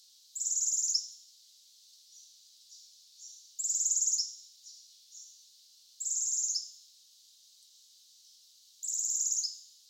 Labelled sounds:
Palawan Tit (Pardaliparus amabilis)
- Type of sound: call
- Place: Forest near Sabang, Puerto Princesa, Palawan, MIMAROPA, Philippines
- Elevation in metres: 90
- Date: 2016-05-10 14:30